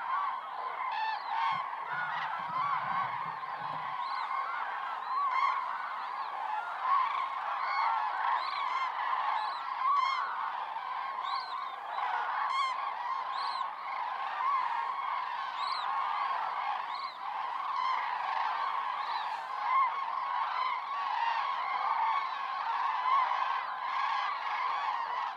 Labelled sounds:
Common Crane (Grus grus)